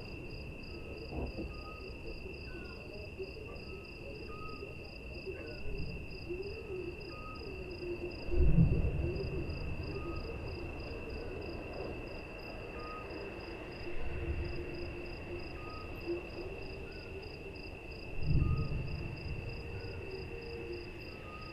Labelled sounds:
Eurasian Scops Owl (Otus scops)
- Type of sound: song